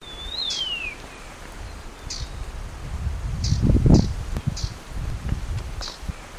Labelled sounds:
Sunda Bush Warbler (Horornis vulcanius)
- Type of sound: alarm call
- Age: adult
- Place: Mount Kinabalu, Jalan Kinabalu, Sabah, Malaysia
- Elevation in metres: 1800
- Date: 2022-08-29 10:00